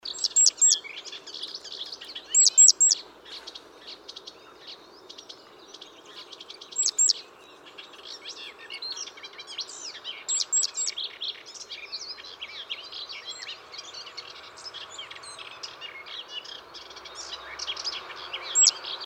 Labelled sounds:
Great Tit (Parus major)
- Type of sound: call
- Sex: male
- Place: Coll del Bruc, Anoia, Catalunya, Spain
- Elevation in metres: 650
- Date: 2017-05-04 08:30